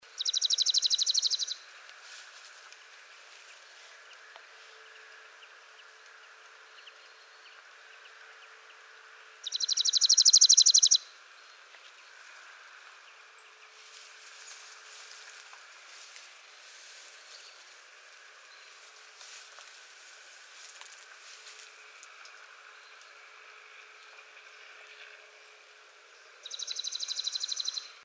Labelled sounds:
Cirl Bunting (Emberiza cirlus)
- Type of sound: song
- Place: Soses, riu Segre, Catalunya, Spain
- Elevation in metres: 110
- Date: 2014-02-15 18:37